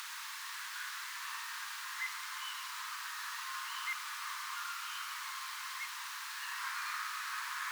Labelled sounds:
Pied Avocet (Recurvirostra avosetta)
- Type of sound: nocturnal flight call
- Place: Aljarafe (near Sanlúcar la Mayor), Sevilla, Andalucía, Spain
- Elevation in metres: 140
- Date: 2023-03-10 00:50